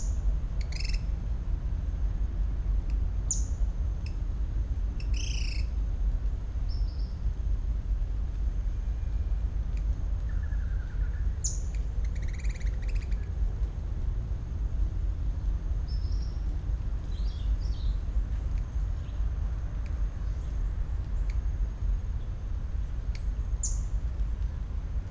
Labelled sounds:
Pale-eyed Pygmy Tyrant (Atalotriccus pilaris)
- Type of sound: song
- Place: Peninsula south of Fort Kobbe, Panamá, Panama
- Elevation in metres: 20
- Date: 2017-03-15 06:56
- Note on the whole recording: Singing (e.g., 0:00, 0:05, 0:12, 0:28) and foraging about 4 m to 8 m above my head. Also sang many little single notes between songs (e.g., 0:23, 0:31). Bay wren sang at 4:26. Traffic noise was from the road down below. In the forest southwest of Dreams Resort and Spa Playa Bonita, which is about 7 km east of Veracruz